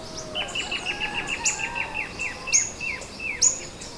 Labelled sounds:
Straight-billed Woodcreeper (Dendroplex picus)
- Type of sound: song
- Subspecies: dugandi
- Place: Anapoima, Cundinamarca, Colombia
- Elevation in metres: 700
- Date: 2010-09-10 06:03